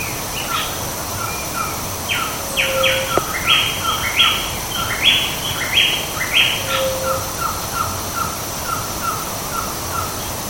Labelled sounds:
Buff-breasted Wren (Cantorchilus leucotis)
- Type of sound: song
- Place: Trinidad, Casanare, Colombia
- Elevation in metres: 115
- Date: 2021-08-16 06:11